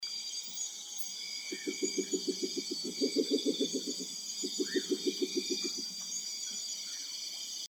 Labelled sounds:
Spectacled Owl (Pulsatrix perspicillata)
- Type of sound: song
- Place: Finca San Jorge, Morelia/Caquetá, Colombia
- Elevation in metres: 240
- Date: 2020-10-03 20:30